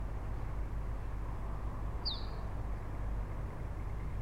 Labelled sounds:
Ortolan Bunting (Emberiza hortulana)
- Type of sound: nocturnal flight call
- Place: Arrondissement d'Orléans (near Chécy), Loiret, Centre-Val de Loire, France
- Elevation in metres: 110
- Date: 2023-09-04 02:00